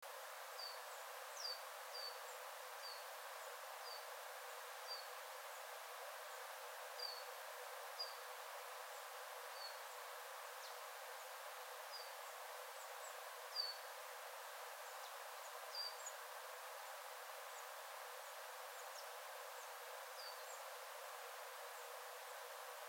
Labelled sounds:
Coal Tit (Periparus ater)
- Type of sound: call
- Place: Bobingen / Schwettinger -in Bayern, Germany
- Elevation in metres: 516
- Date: 2018-09-05